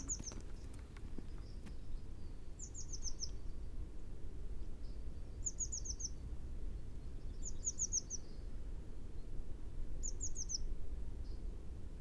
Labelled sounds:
Eurasian Blue Tit (Cyanistes caeruleus)
- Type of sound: call
- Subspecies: obscurus
- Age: adult
- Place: Ryedale District, North Yorkshire, England, United Kingdom
- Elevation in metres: 90
- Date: 2021-03-17 07:46